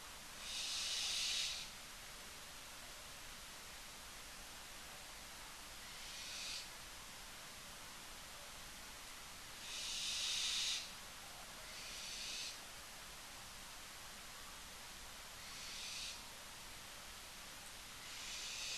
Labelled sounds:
Western Barn Owl (Tyto alba)
- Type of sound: begging call